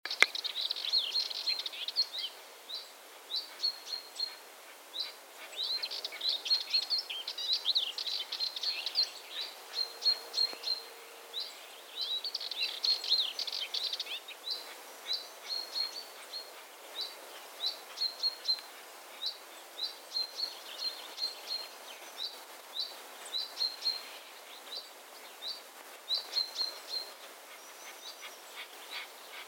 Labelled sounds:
Sardinian Warbler (Curruca melanocephala)
- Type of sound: song
- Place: Campiña (near Andújar), Jaén, Andalucía, Spain
- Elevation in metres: 460
- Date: 2013-05-25 10:30